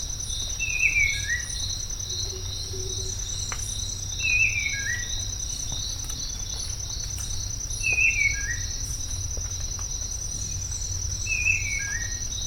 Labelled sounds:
White-breasted Wood Wren (Henicorhina leucosticta)
- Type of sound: song
- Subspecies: costaricensis
- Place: Las Brisas Reserve, Costa Rica
- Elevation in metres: 900
- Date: 2022-04-11 10:30